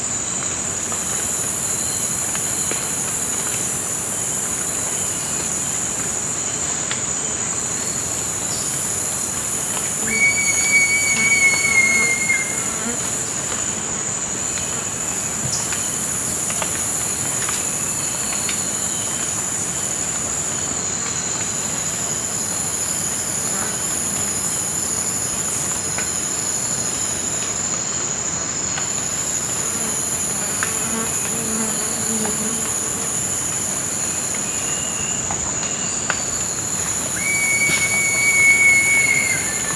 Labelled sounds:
Plumbeous Hawk (Cryptoleucopteryx plumbea)
- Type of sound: song